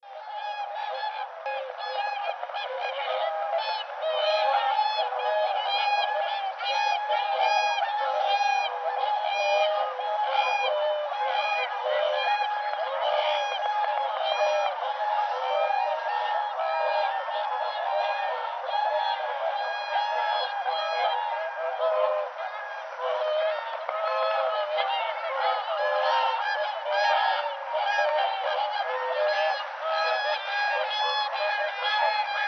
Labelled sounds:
Whooper Swan (Cygnus cygnus)
- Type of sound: call
- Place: Eriskircher Ried Friedrichshafen, Germany
- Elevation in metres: 400
- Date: 2014-12-13 09:00
- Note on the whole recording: Quarrel of 2 families